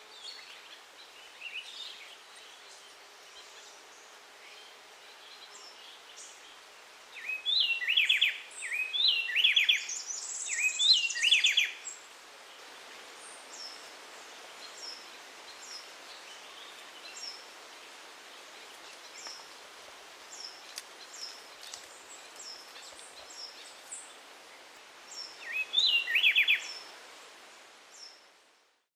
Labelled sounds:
Rufous-breasted Wren (Pheugopedius rutilus)